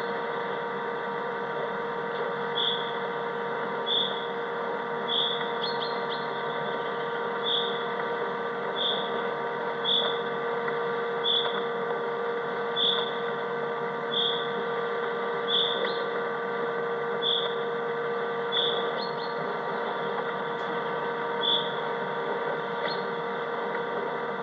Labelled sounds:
Common Chaffinch (Fringilla coelebs)
- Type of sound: call